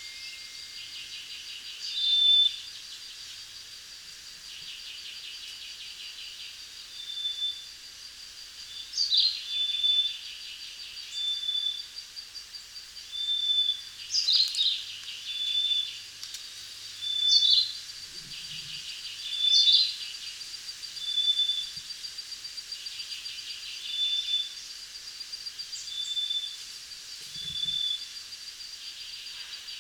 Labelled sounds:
Tawny-crowned Greenlet (Tunchiornis ochraceiceps)
- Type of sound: song